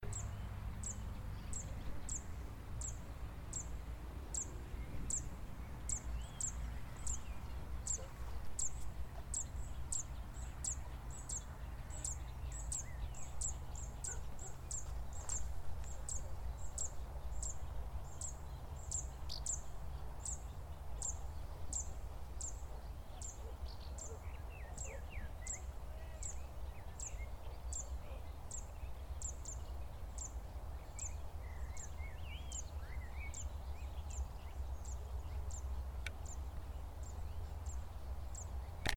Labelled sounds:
Zitting Cisticola (Cisticola juncidis)
- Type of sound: song
- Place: Baix Camp (near Cambrils), Tarragona, Catalunya, Spain
- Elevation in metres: 0
- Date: 2020-06-01 10:00